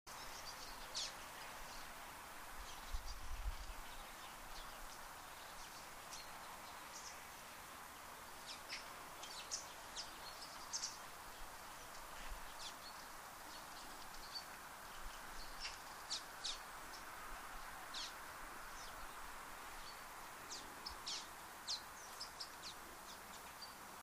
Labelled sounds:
Common Waxbill (Estrilda astrild)
- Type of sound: call
- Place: parque del alamillo, sevilla, andalucía, Spain
- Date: 2015-11-22